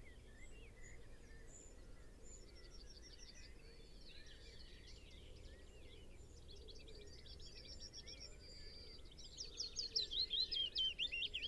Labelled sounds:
Willow Warbler (Phylloscopus trochilus)
- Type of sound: song